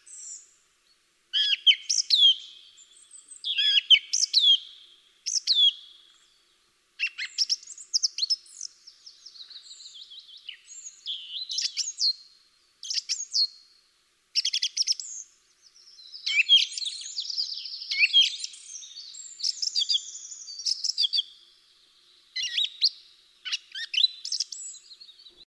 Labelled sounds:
Song Thrush (Turdus philomelos)
- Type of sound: song